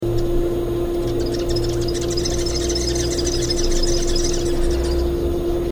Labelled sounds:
Stripe-headed Sparrow (Peucaea ruficauda)
- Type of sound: duet, song
- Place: Cernavaca, Mexico
- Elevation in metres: 2000
- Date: 2000-07-20 14:45
- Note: Background noise is water pump